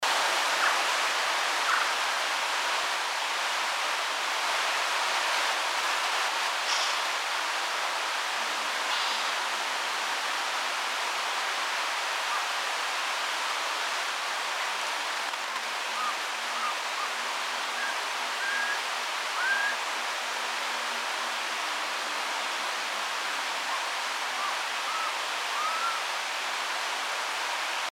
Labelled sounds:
Whitehead's Trogon (Harpactes whiteheadi)
- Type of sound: call
- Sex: male
- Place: Liwagu River trail, Mount Kinabalu, Sabah, Borneo, Malaysia
- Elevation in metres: 1500
- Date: 2014-02-14 07:22
- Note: Very quiet calls of a male in the presence of the female made from less than 10m distance